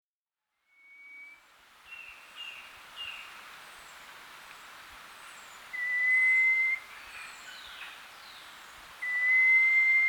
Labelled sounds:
Bicolored Antpitta (Grallaria rufocinerea)
- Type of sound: call
- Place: R.N. Rio Blanco, Caldas, Colombia
- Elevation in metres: 2600
- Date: 2009-12-29 08:30